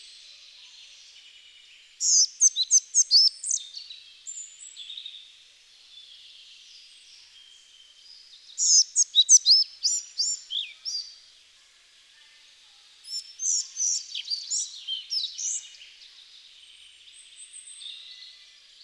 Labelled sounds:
Collared Flycatcher (Ficedula albicollis)
- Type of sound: song
- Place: Marsicovetere, Provincia di Potenza, Basilicata, Italy
- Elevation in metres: 1300
- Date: 2017-06-08 09:30